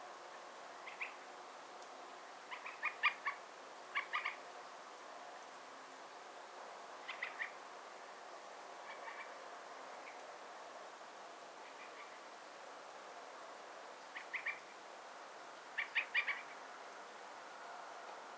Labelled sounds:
Common Moorhen (Gallinula chloropus)
- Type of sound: aberrant, flight call, nocturnal flight call
- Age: adult
- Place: Ida Gerhard, Netherlands
- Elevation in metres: 10
- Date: 2021-05-12 23:14
- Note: sounds a bit like a weird Common Quail and the 4th call reminds a bit of a Ring Ouzel